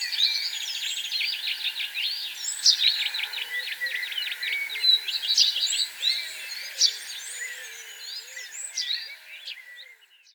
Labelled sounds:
Common Redstart (Phoenicurus phoenicurus)
- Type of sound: song